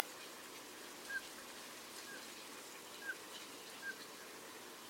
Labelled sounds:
Common Scoter (Melanitta nigra)
- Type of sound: nocturnal flight call
- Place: West Ealing, Greater London, England, United Kingdom
- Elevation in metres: 40
- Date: 2021-04-09 00:41